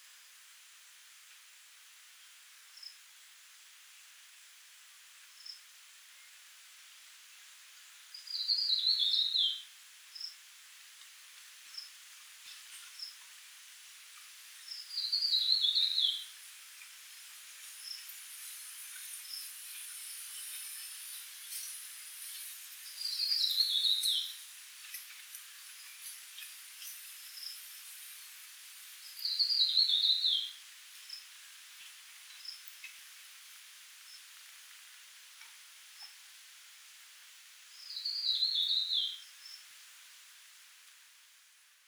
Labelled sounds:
Green Crombec (Sylvietta virens)
- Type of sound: song